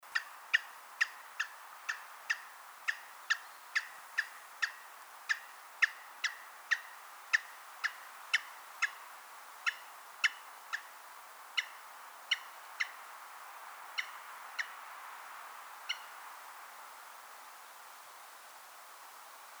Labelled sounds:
Levaillant's Woodpecker (Picus vaillantii)
- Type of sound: call
- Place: Park Okaimden منتزه أوكيمدن (near Igunane), Al Haouz, Marrakech-Safi, Morocco
- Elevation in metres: 2400
- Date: 2022-12-13 12:46